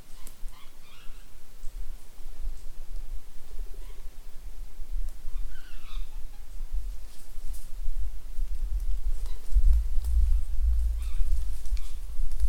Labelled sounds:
Fuertes's Parrot (Hapalopsittaca fuertesi)